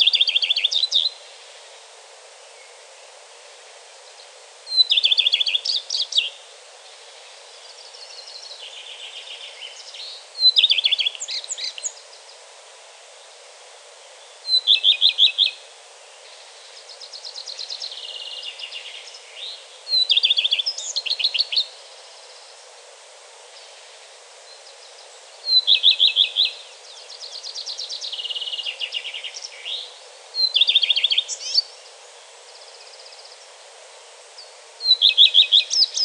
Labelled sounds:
Common Redstart (Phoenicurus phoenicurus)
- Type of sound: song